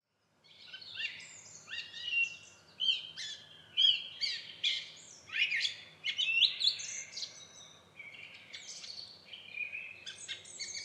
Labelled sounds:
Song Thrush (Turdus philomelos)
- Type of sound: song
- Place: Kåddis, Umeå, Västerbottens län, Sweden
- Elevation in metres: 60
- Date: 2023-07-12 21:00